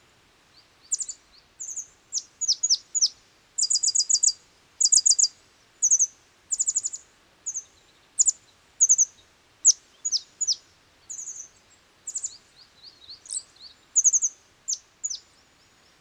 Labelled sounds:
Lemon-rumped Warbler (Phylloscopus chloronotus)